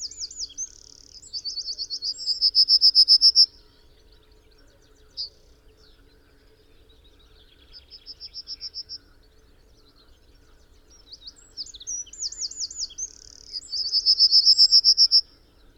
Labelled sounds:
Yellowhammer (Emberiza citrinella)
- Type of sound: song